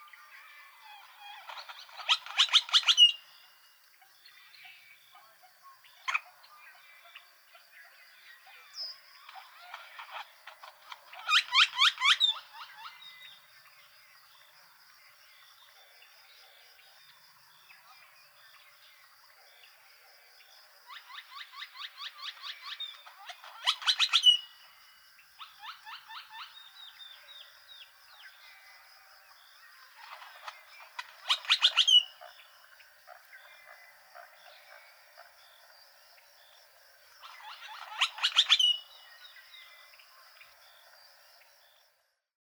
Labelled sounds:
Great-tailed Grackle (Quiscalus mexicanus)
- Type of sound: song